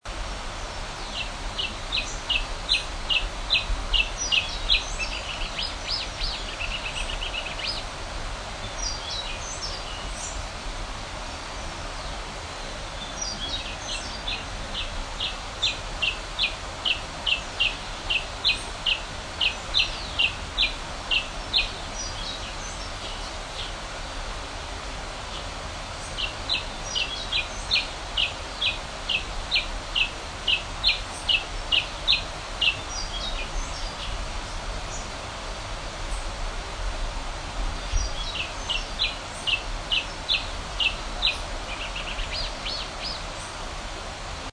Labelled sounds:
White-lined Tanager (Tachyphonus rufus)
- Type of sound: song
- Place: Jardín, Antioquia, Colombia
- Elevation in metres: 1600
- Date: 2018-05-09 18:00
- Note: Male perched 3 meters from the ground. Recorded with iPhone 7+Voice Record App